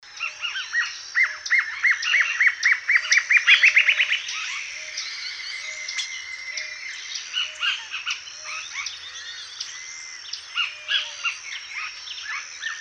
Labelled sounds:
Black-crested Antshrike (Sakesphorus canadensis)
- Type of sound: song
- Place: fields S of Peperpot plantation, Meerzorg, Commewijne, Suriname
- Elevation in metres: 10
- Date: 2019-08-08 07:15
- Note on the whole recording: One bird in fg, and another in bg